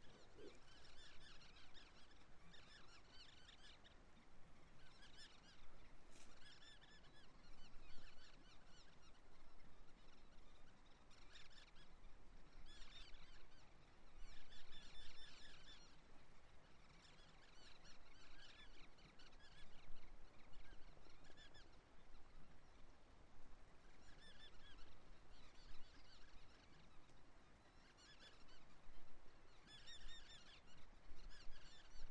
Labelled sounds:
Plain Laughingthrush (Pterorhinus davidi)
- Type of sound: call